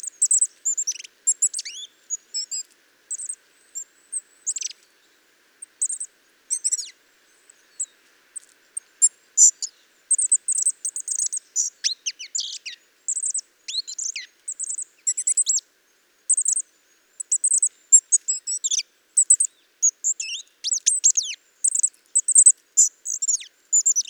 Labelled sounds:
Goldcrest (Regulus regulus)
- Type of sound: song